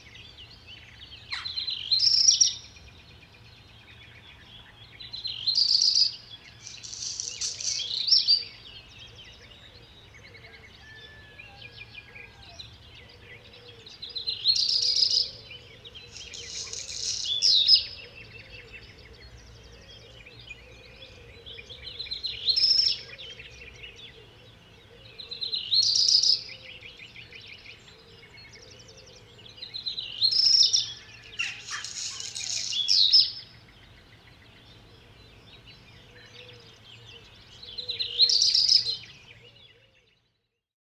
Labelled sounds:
Black Redstart (Phoenicurus ochruros)
- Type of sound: song